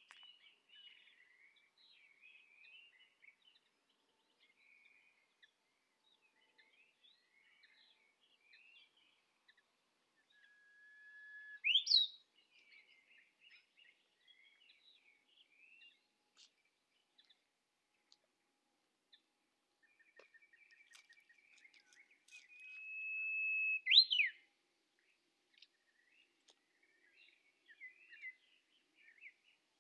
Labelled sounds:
Brown-flanked Bush Warbler (Horornis fortipes)
- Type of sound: song